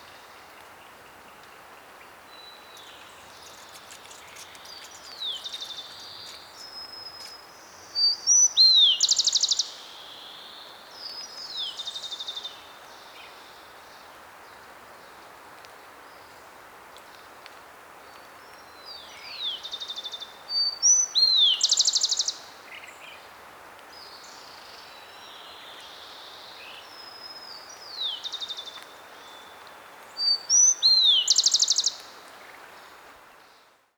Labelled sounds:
Rufous-collared Sparrow (Zonotrichia capensis)
- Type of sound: song